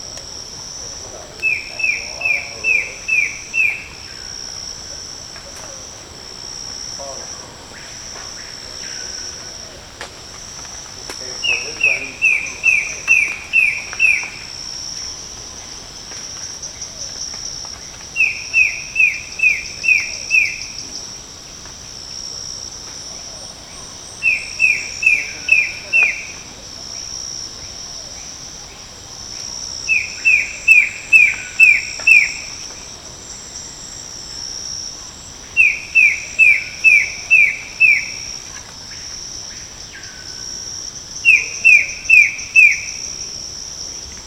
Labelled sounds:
Black-headed Antbird (Percnostola rufifrons)
- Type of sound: song
- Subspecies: rufifrons
- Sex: male
- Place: Porto Grande, Porto Grande, Amapá, Brazil
- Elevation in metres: 90
- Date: 2016-03-14 08:30